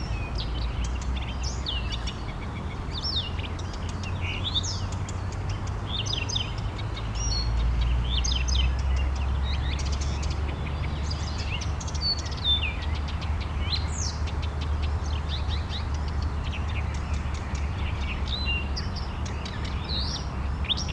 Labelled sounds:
Blyth's Reed Warbler (Acrocephalus dumetorum)
- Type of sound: song